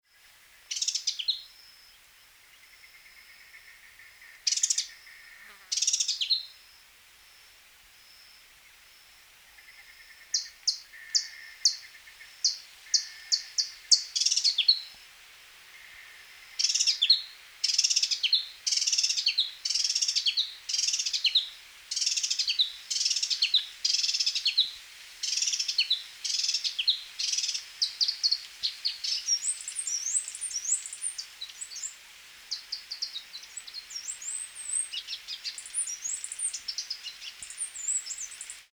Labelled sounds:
Purple-banded Sunbird (Cinnyris bifasciatus)
- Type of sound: song
- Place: Kasanka National Park, Zambia
- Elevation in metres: 1200
- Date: 2020-05-15